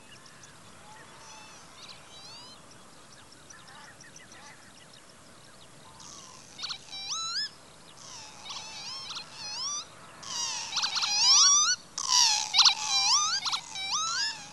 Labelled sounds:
Northern Lapwing (Vanellus vanellus)
- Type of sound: nocturnal flight call
- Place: Coddstown, Wexford, County Wexford, Ireland
- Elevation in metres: 0
- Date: 2022-05-07 02:00